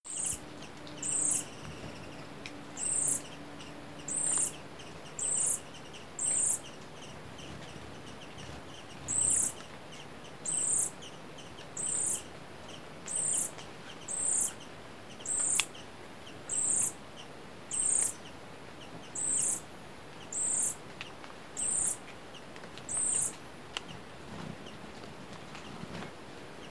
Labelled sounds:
Velvet-purple Coronet (Boissonneaua jardini)
- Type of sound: call
- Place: El Carmen de Atrato, Chocó, Colombia
- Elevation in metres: 1900
- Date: 2018-06-13 17:00